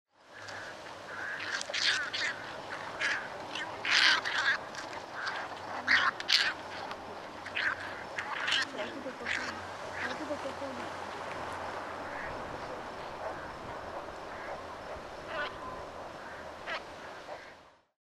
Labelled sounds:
Western Cattle Egret (Bubulcus ibis)
- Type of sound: call
- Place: Gefersa reservoir, Addis Ababa, Ethiopia
- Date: 2015-11-29 16:00